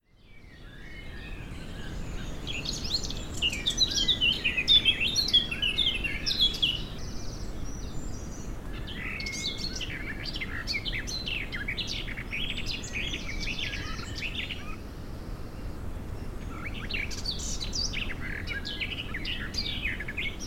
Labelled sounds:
Garden Warbler (Sylvia borin)
- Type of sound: song
- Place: Killadeas, Fermanagh and Omagh, Northern Ireland, United Kingdom
- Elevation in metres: 50
- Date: 2022-05-08 05:30